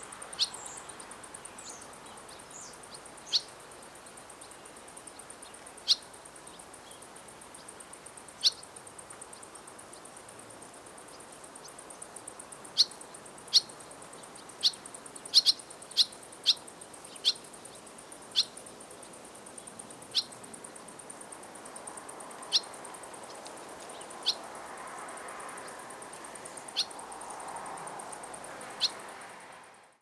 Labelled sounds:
Barn Swallow (Hirundo rustica)
- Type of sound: call